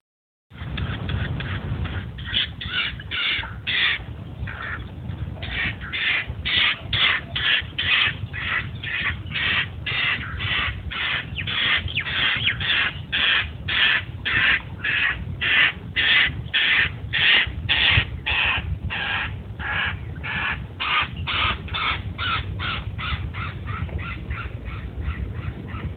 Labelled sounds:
Indian Roller (Coracias benghalensis)
- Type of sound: call, flight call
- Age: adult
- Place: Chennai, Kanchipuram, Tamil Nadu, India
- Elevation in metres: 10
- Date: 2017-03-25 09:30